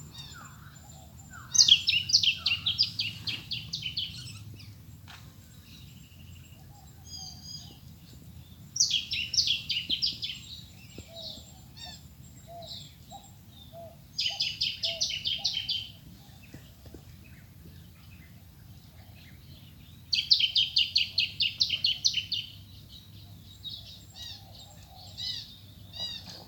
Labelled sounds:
Lemon-bellied Flyrobin (Microeca flavigaster)
- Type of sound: song